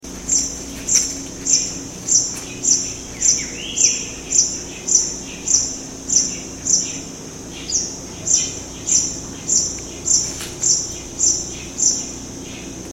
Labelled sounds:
Lovely Sunbird (Aethopyga shelleyi)
- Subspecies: shelleyi
- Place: Near Sabang, Palawan, Philippines
- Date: 2009-04-25 09:00